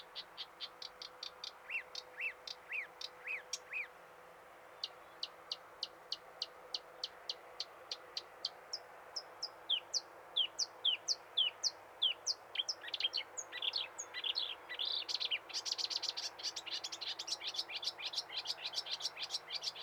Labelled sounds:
Marsh Warbler (Acrocephalus palustris)
- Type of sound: song